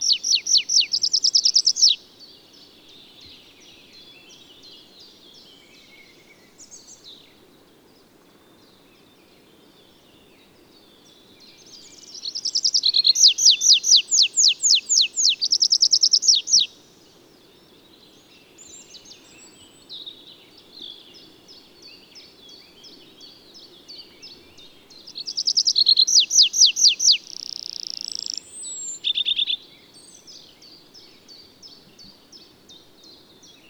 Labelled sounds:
Tree Pipit (Anthus trivialis)
- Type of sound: song